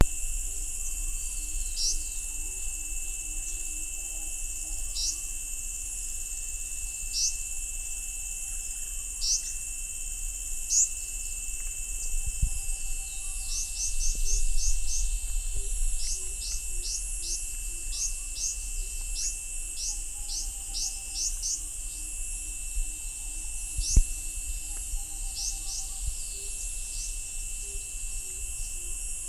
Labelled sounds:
Yellow-rumped Flowerpecker (Prionochilus xanthopygius)
- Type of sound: call
- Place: Planted Forests Zone, Wildlife Buffer, Sarawak, Malaysia
- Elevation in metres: 220
- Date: 2011-04-02 08:30
- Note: Visual confirmation